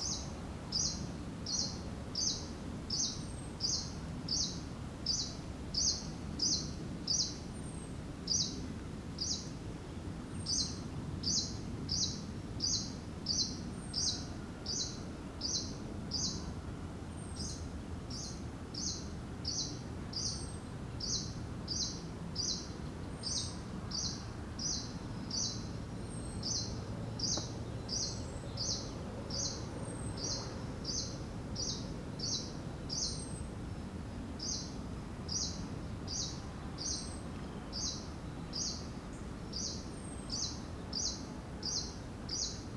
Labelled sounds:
Greenish Warbler (Phylloscopus trochiloides)
- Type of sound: call